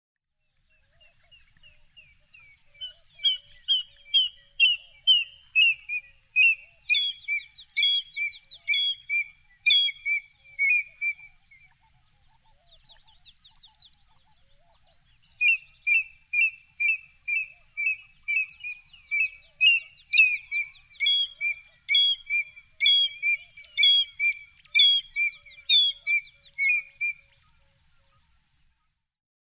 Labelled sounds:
African Grey Hornbill (Lophoceros nasutus)